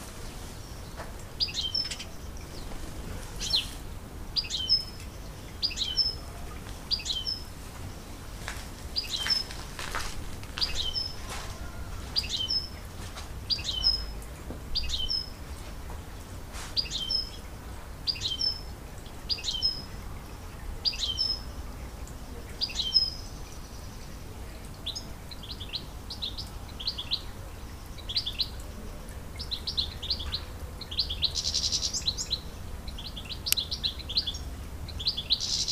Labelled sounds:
European Goldfinch (Carduelis carduelis)